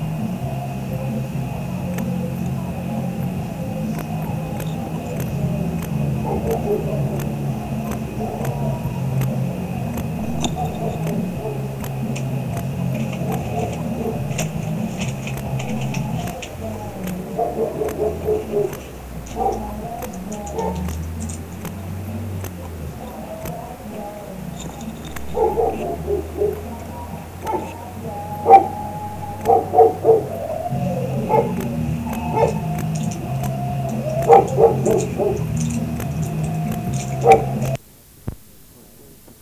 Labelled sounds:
Poecilimon inflatus
- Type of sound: calling song